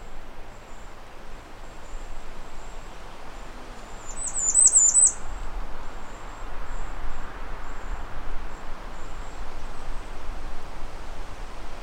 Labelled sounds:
Bay-breasted Warbler (Setophaga castanea)
- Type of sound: song